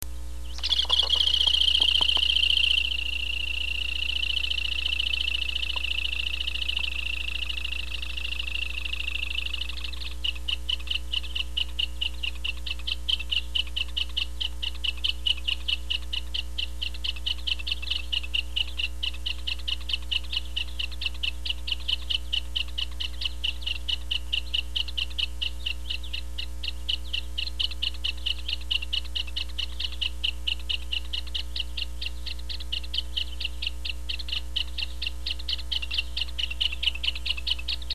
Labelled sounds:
Russet-crowned Crake (Rufirallus viridis)
- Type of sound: call, song
- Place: Mata do Xanguá, Rio Formoso, Pernambuco, Brazil
- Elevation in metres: 30
- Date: 2009-02-25 10:00